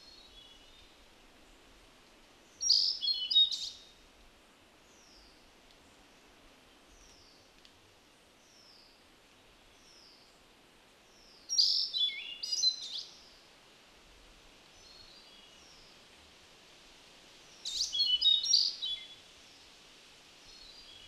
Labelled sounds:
Black-headed Nightingale-Thrush (Catharus mexicanus)
- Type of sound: song